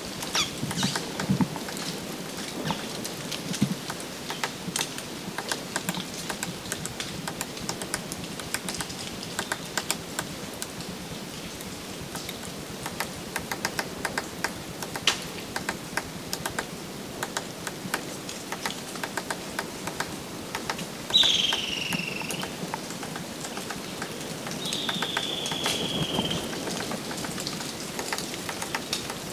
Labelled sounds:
Ecuadorian Piculet (Picumnus sclateri)
- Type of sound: drumming